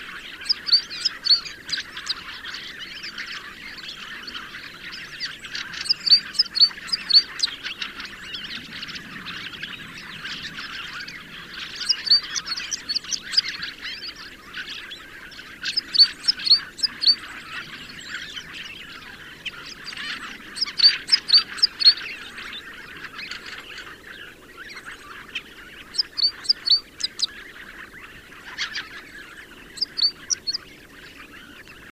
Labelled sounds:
Red Crossbill (Loxia curvirostra)
- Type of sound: song